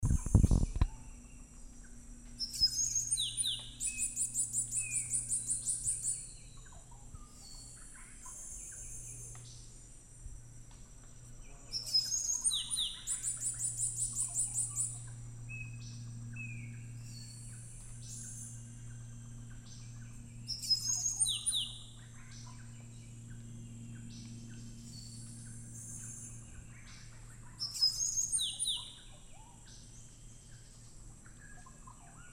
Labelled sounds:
Slate-colored Seedeater (Sporophila schistacea)
- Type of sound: song
- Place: Corregimiento de Cristóbal, Colon, Colon, Panama
- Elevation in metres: 70
- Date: 2010-01-15 9:30